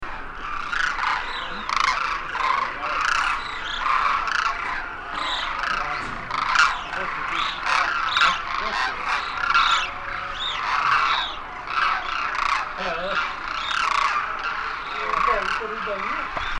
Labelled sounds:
Demoiselle Crane (Grus virgo)
- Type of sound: flight call
- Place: Khichan, Jodhpur, Rajasthan, India
- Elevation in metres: 220
- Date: 2013-01-23 07:40